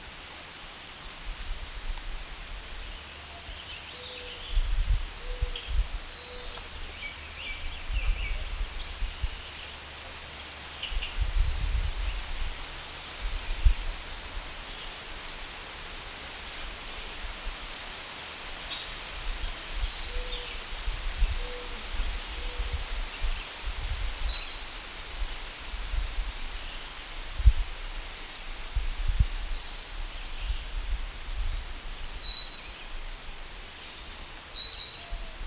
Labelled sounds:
Red-winged Blackbird (Agelaius phoeniceus)